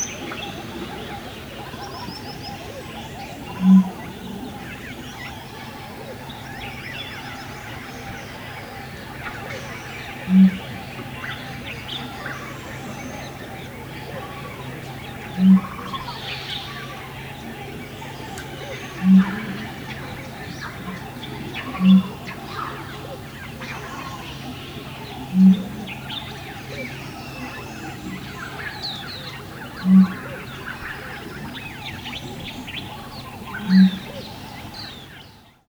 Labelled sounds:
Abyssinian Ground Hornbill (Bucorvus abyssinicus)
- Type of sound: song